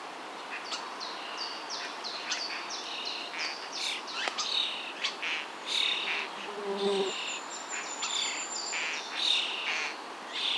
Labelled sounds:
Common Starling (Sturnus vulgaris)
- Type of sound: alarm call, begging call
- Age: adult, nestling
- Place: Gemeinde Schlins (near Schlins), Feldkirch, Vorarlberg, Austria
- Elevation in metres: 550
- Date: 2021-06-25 09:00